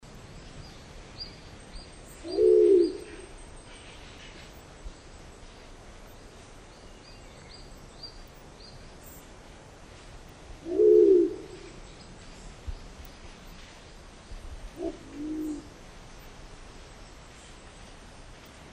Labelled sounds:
Grey Imperial Pigeon (Ducula pickeringii)
- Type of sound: call
- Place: Philippines Pandan Island, Honda Bay, Palawan, Philippines
- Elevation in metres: 3
- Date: 2010-03-20 16:55